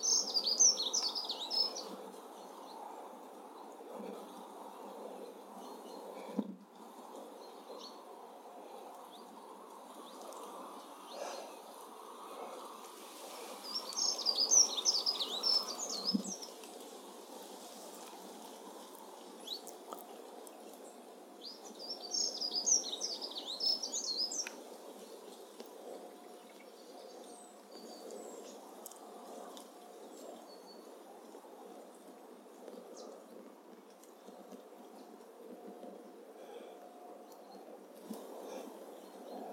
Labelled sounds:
Dunnock (Prunella modularis)
- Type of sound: song